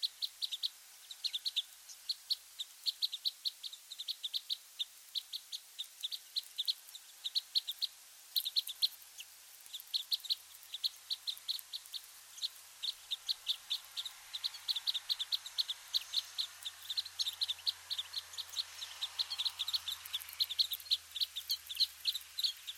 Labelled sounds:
Red Crossbill (Loxia curvirostra)